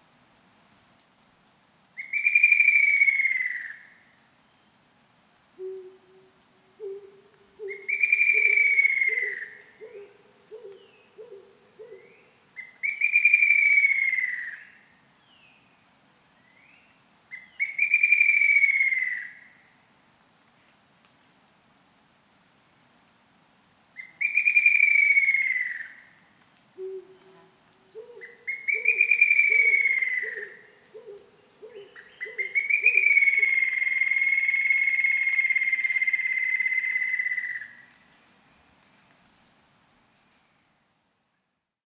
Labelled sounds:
Yellow-billed Kingfisher (Syma torotoro)
- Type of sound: song